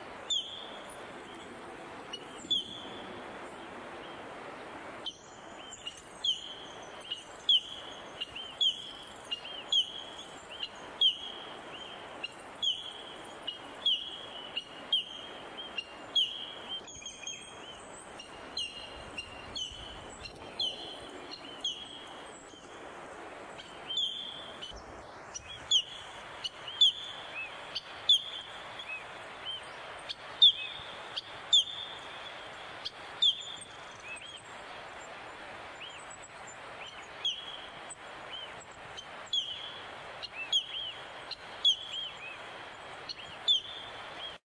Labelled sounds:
Chilean Flicker (Colaptes pitius)
- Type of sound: call